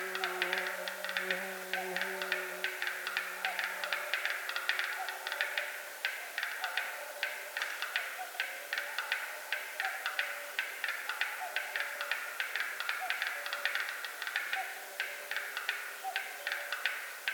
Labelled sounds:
Black-billed Capercaillie (Tetrao urogalloides)
- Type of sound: call